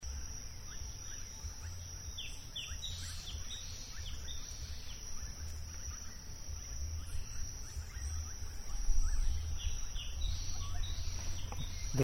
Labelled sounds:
Santa Marta Antbird (Drymophila hellmayri)
- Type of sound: song
- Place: El Campano, above Minca, Santa Marta Mountains, Colombia
- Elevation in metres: 1350
- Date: 2013-06-22 17:00